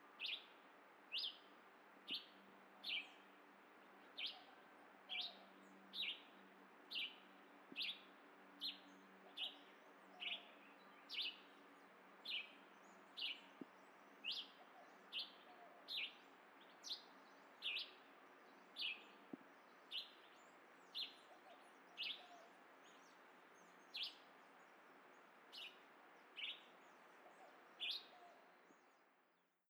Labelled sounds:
Yellow-green Vireo (Vireo flavoviridis)
- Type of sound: song